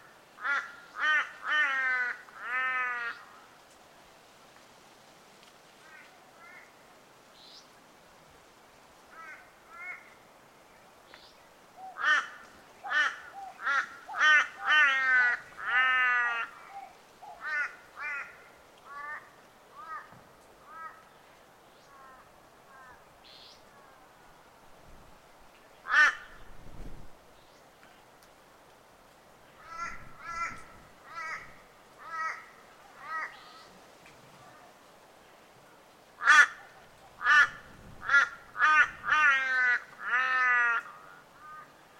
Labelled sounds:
Torresian Crow (Corvus orru)
- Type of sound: call